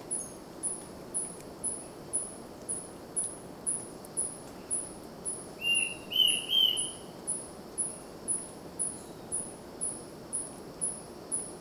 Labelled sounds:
Cundinamarca Antpitta (Grallaria kaestneri)
- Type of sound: song